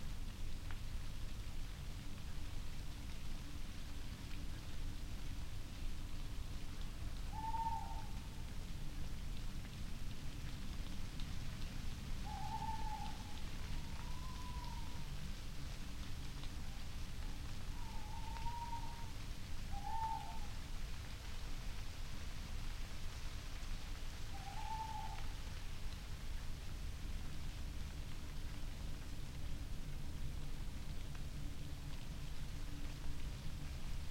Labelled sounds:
Tawny Owl (Strix aluco)
- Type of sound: call